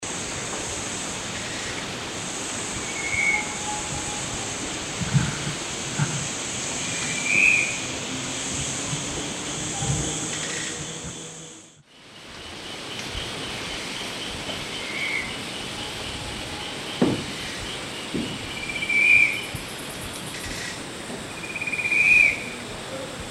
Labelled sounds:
Spot-winged Antshrike (Pygiptila stellaris)
- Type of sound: song
- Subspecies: maculipennis
- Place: Orellana: 'Tiputini Biodiversity Station', Ecuador
- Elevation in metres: 235
- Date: 2003-04-15 14:15